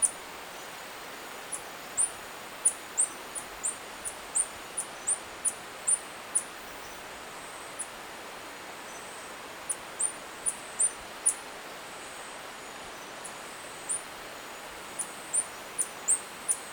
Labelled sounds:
Tooth-billed Hummingbird (Androdon aequatorialis)
- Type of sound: song